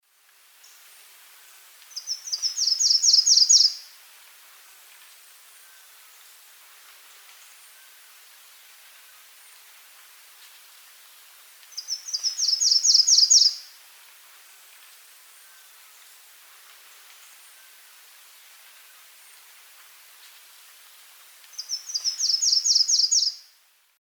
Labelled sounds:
Slate-throated Whitestart (Myioborus miniatus)
- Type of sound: song
- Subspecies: ballux
- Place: Napo: 'Cabañas San Isidro', 1-2 km SW Cosanga, Ecuador
- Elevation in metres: 2050
- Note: Moore et al. 2013: Bird Sounds of Ecuador DVD Looped three times